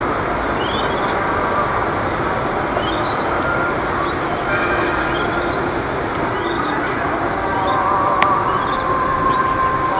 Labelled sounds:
Swinhoe's White-eye (Zosterops simplex)
- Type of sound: call
- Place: Lao Cai, Vietnam
- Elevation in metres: 160
- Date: 2009-04-07 16:30